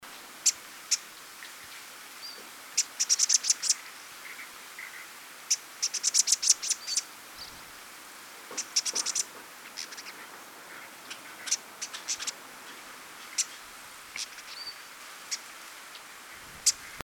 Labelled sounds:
Karoo Scrub Robin (Cercotrichas coryphoeus)
- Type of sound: call
- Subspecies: cinerea
- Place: West Coast National Park, Western Cape, South Africa
- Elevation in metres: 3
- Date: 2019-10-20 15:34